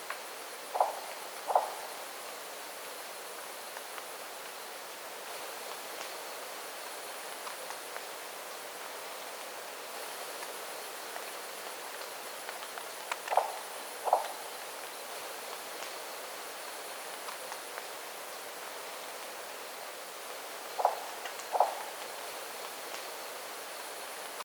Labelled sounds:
Cinnabar Boobook (Ninox ios)
- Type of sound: song